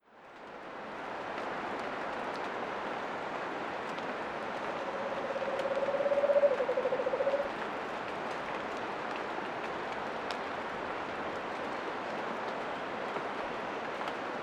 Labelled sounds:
Scaled Antpitta (Grallaria guatimalensis)
- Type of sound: song
- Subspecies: regulus
- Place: Tandayapa Bird Lodge, Tandayapa Valley, Pichincha, Ecuador
- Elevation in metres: 1700
- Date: 2015-02-23 09:00
- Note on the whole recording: Sennheiser ME66 +FEL 3.5 MX + Sony M10; low-pass filter (1000Hz, 6dB)